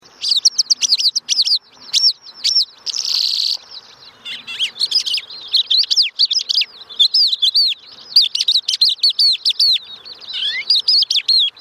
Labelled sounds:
Calandra Lark (Melanocorypha calandra)
- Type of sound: song
- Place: Timoneda d'Alfés, Lleida, Catalonia, Spain
- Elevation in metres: 190
- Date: 2015-04-25 11:38
- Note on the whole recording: Perched on a fence